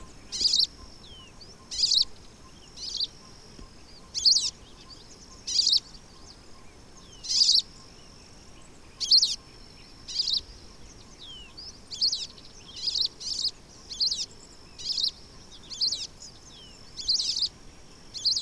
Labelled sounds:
Streaky Seedeater (Crithagra striolata)
- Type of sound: call
- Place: Bufumbira (near Kanaba), Wilaya ya Kisoro, Mkoa wa Magharibi, Uganda
- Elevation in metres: 2300
- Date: 2005-11-21 15:30